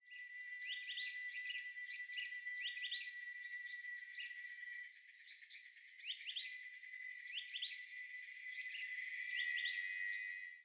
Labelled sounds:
Sooty-headed Tyrannulet (Phyllomyias griseiceps)
- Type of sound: call
- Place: Reserva Río Claro, Colombia
- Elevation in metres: 320
- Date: 2018-09-08 09:30
- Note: Amplified, applied high-pass filter and cleaned for background noises